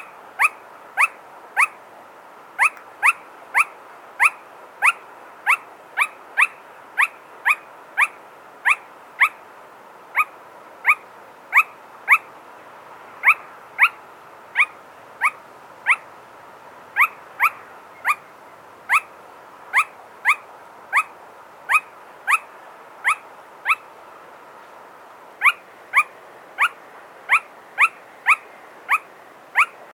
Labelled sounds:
Blackish Tapaculo (Scytalopus latrans)
- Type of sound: call